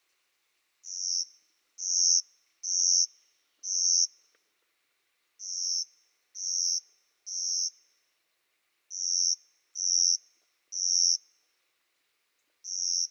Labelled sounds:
Baikal Bush Warbler (Locustella davidi)
- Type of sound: song
- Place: Irkutsky District, Irkutskaya oblast, Russian Federation
- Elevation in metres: 550
- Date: 2019-06-17 21:00